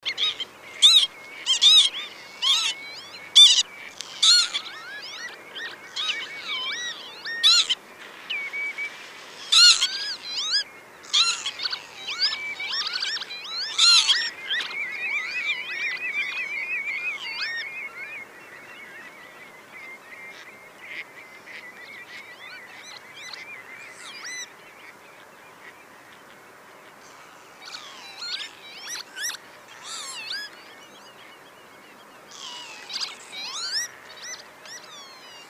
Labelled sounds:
Northern Lapwing (Vanellus vanellus)
- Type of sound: call, song
- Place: Netherlands Eempolder, Netherlands
- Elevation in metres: 0
- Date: 2004-04-17 12:00